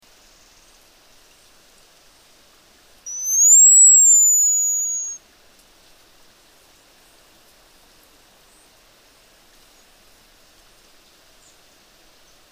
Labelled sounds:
Barred Fruiteater (Pipreola arcuata)
- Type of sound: call
- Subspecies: arcuata
- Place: San Andres-Jimbura road, Cordillera Las Lagunillas, Zamora-Chinchipe, Ecuador
- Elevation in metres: 2700
- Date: 2012-04-10 09:45
- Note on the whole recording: response to playback from a female bird low in a dense patch of trees and bamboo near a stream